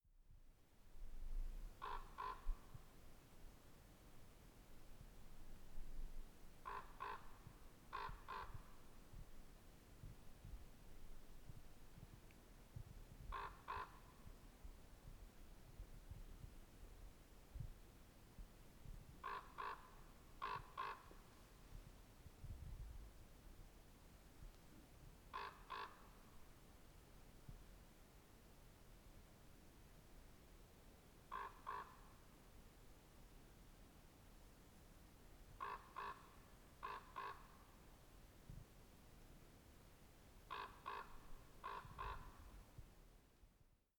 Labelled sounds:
Northern Raven (Corvus corax)
- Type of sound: call
- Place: Gmina Gołdap, gołdapski, Warmińsko-Mazurskie, Poland
- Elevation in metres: 200
- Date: 2021-01-04 13:00
- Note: Temperate mixed forest. Autonomous recorder (AudioMoth)